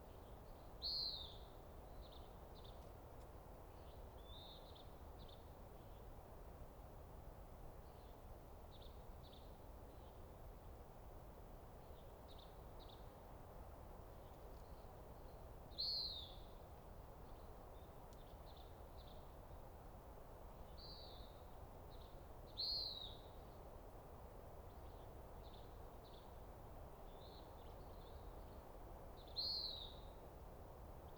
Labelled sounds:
Western Wood Pewee (Contopus sordidulus)
- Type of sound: call
- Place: Washington (near Naches), Kittitas County, Washington, United States
- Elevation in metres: 820
- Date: 2017-07-30 05:05
- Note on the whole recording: Originally uploaded as a mystery recording, this is the dawn song of a male Western Wood-Peewee as recorded on the leeward slopes of the lower Cascades Mountains in Western Washington. Thanks, user Bobby Wilcox for the ID! original post Hey helpful people! The bird in question is the first loud peep in this recording (followed by another around 14 seconds later, and another a few seconds after that, and another... it goes on for a bit...). This is an excerpt from a 4 hour soundscape recording starting at 3:15. This little peeper and relatives woke up just before sunrise, around 4:55, and remained active well into the morning, including past the recording end at 7:15. It was unseen, unfortunately, as I was asleep in my tent around 500 feet away. Location: Wenas Wildlife Area, Kititas County, WA, USA Habitat: mountainous shrub-steppe, a thin line of Ponderosa Pine (which the bird was likely inhabiting) Weather: dry, clear skies, little-to-no surface wind (turbulent mountain wind above the canopy), temperature at the time was ~55°F, expected to climb to 90+°F later in the day Any insight you have will be helpful, and far more valuable than my "uh, it's a bird" identification. -thanks! -andy